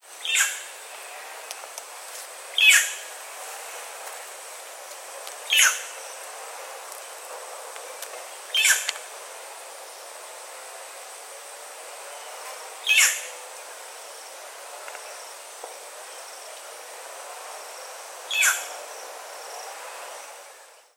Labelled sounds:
Splendid Starling (Lamprotornis splendidus)
- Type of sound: call
- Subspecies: chrysonotis
- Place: Legon Botanical Garden, Accra, Ghana
- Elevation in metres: 80
- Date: 2021-11-23 10:54